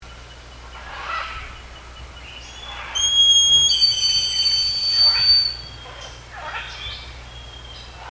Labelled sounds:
Great Black Hawk (Buteogallus urubitinga)
- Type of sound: call
- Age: juvenile
- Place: Cristalino Jungle Lodge, Alta Floresta, Mato Grosso, Brazil
- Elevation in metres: 260
- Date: 2018-10-14 09:30
- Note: About 30ft away in small patch of tropical deciduous forest near river. Same individual as XC438707